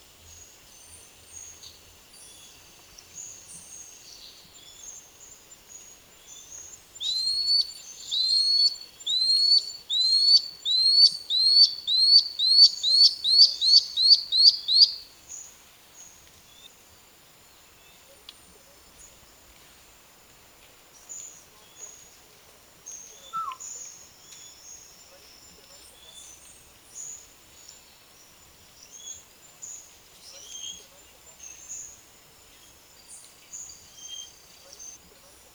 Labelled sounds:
Lanceolated Monklet (Micromonacha lanceolata)
- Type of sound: song